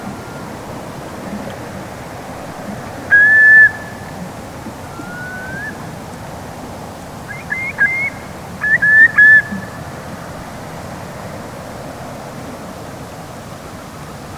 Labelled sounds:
Eurasian Curlew (Numenius arquata)
- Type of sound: nocturnal flight call
- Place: Ireland (near Ballyvoge), Cork, County Cork, Ireland
- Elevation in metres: 50
- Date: 2021-07-24 02:00